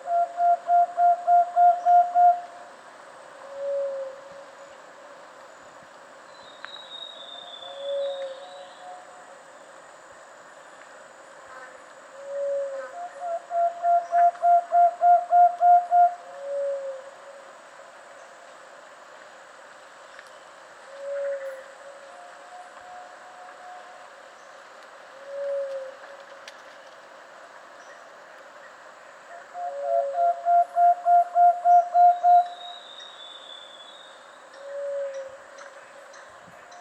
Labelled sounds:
Thrush-like Antpitta (Myrmothera campanisona)
- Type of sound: song